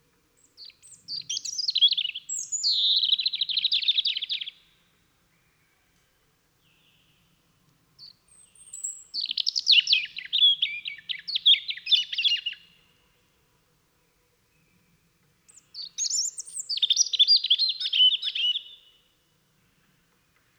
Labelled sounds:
European Robin (Erithacus rubecula)
- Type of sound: song